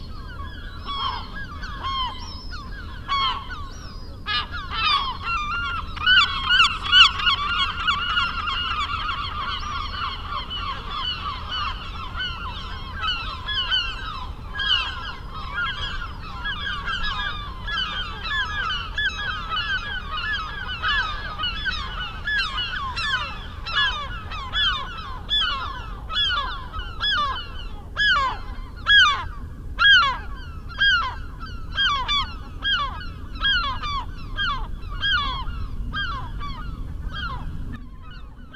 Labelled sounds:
European Herring Gull (Larus argentatus)
- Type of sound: call
- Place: Le Lenigo (near Le Croisic), Loire-Atlantique, Pays de la Loire, France
- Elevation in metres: 0
- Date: 2016-07-30 07:00
- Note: Recorded with Tascam DR05 and amplified parabole Wildtronics, mono model - Normalized with Audacity - 44 - LE CROISIC, port - Sea side, flying - 01/08/2016 8h34 AM. Adults crying and youngs with acute spitch